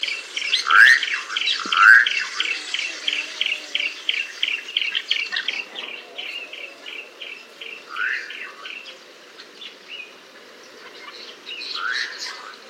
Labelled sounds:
Slate-colored Boubou (Laniarius funebris)
- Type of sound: call, song
- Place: Ruaha National Park, Iringa, Tanzania
- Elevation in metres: 1000
- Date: 2018-12-30 14:00